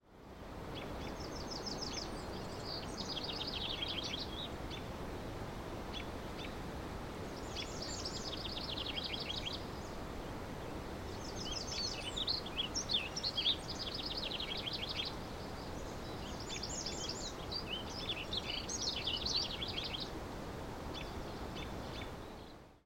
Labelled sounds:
House Wren (Troglodytes aedon)
- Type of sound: song
- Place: West Glacier, Flathead County, Montana, United States
- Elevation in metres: 1100
- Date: 2017-07-18 15:00
- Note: Recording in Glacier National Park in July 2017. What is the main songbird in this recording? Thanks!